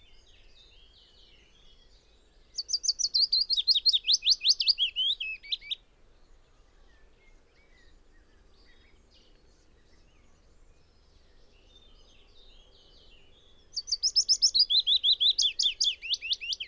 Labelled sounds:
Willow Warbler (Phylloscopus trochilus)
- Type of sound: song